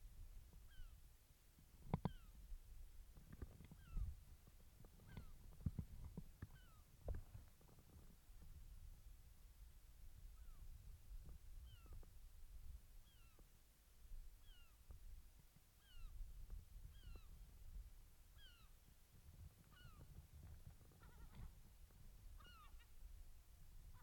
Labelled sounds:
European Herring Gull (Larus argentatus)
- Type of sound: alarm call
- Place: Rùm, Highland Council, Scotland, United Kingdom
- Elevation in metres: 10
- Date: 2021-07-09 12:45